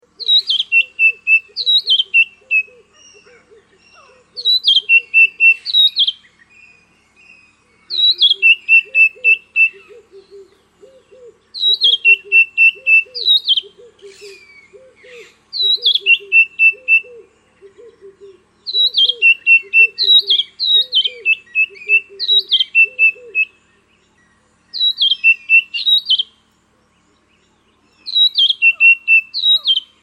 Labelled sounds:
White-browed Scrub Robin (Cercotrichas leucophrys)
- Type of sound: song
- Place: Caprivi, Ngepi, Namibia
- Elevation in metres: 1000
- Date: 2006-12-25